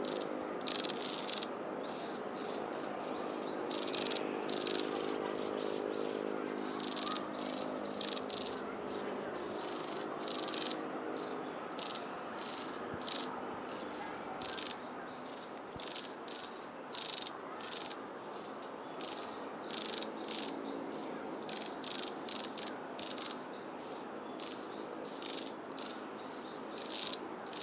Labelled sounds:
Long-tailed Tit (Aegithalos caudatus)
- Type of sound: call
- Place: Seoul, Seoul, South Korea
- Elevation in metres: 200
- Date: 2020-06-23 17:01